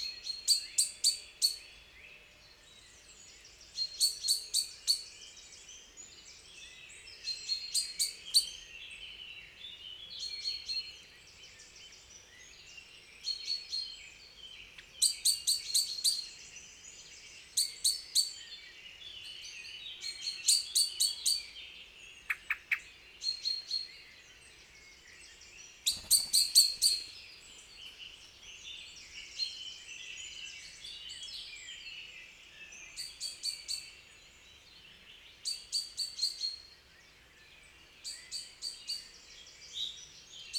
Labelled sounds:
Common Blackbird (Turdus merula)